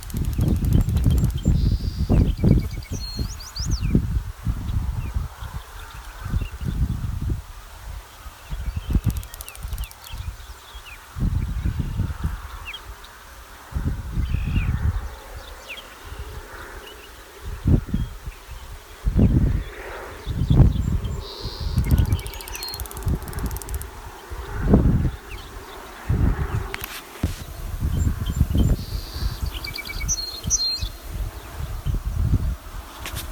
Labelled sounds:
Song Sparrow (Melospiza melodia)
- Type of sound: song
- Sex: male
- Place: Glen Elder Wildlife Area--North Fork, Mitchell County, Kansas, United States
- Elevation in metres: 440
- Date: 2017-05-28 13:00
- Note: Amplification, high pass filter used in Audacity. Recorded with iPhone SE